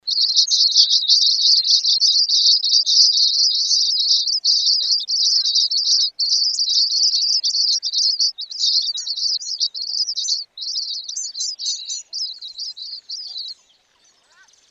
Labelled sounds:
Orange-breasted Waxbill (Amandava subflava)
- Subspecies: clarkei
- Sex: female, male
- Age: adult
- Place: Ekurhuleni (near Nigel), East Rand, Gauteng, South Africa
- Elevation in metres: 1600
- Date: 2012-01-03 06:30